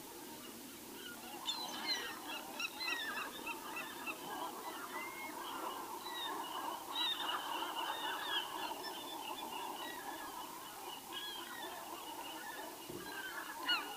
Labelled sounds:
Western Gull (Larus occidentalis)
- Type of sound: call